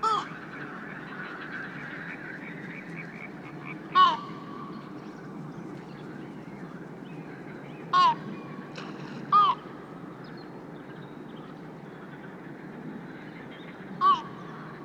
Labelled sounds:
Eurasian Bittern (Botaurus stellaris)
- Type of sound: flight call